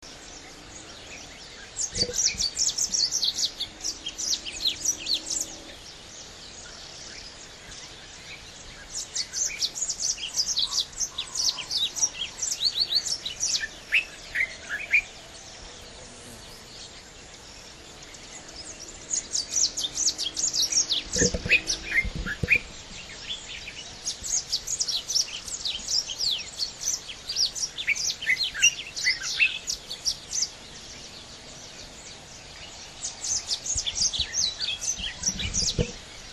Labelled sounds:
Yellow-fronted Canary (Crithagra mozambica)
- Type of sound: song
- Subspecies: barbata
- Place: Dunga, Kisumu, Kenya
- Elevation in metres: 1150
- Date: 2011-01-18 07:30